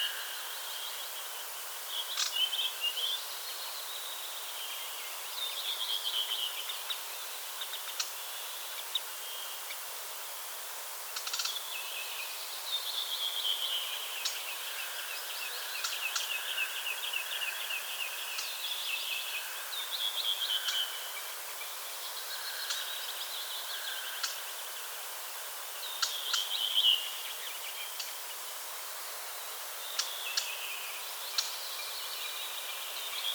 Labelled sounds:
Sedge Warbler (Acrocephalus schoenobaenus)
- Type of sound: alarm call, call
- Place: Øverbygd, Målselv, Troms og Finnmark, Norway
- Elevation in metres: 80
- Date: 2020-06-21 06:00
- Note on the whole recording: 2 birds calling just in front of me in dense bush on river edge